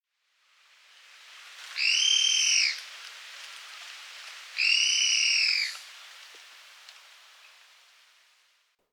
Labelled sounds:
Pale-eyed Pygmy Tyrant (Atalotriccus pilaris)
- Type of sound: song
- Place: Bosque de Don Gregorio, Vereda Caribabare, Tame, Arauca, Colombia
- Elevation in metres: 280
- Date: 2015-03-28 07:55